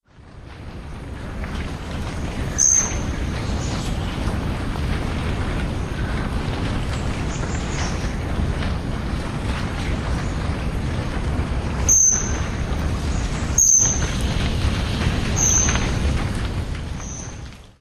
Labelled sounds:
Blue-eared Kingfisher (Alcedo meninting)
- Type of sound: call
- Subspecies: meninting
- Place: Bukit Batok Nature Park, Singapore
- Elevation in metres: 70
- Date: 2010-08-29 09:30
- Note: Raining at location